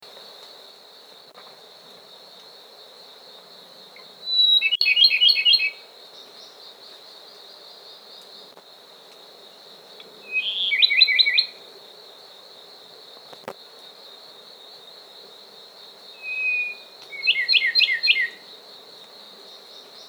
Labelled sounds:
Ryukyu Robin (Larvivora komadori)
- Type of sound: song
- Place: Yuwandake area, Amami Island, Japan
- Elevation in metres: 550
- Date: 2013-06-16 09:28